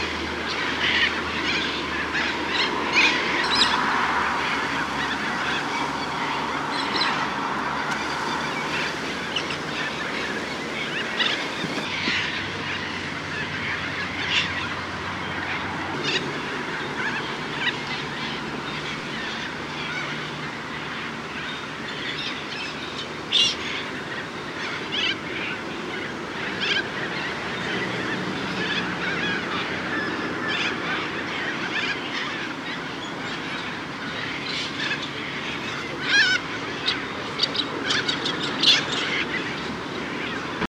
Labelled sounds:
Long-billed Corella (Cacatua tenuirostris)
- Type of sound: call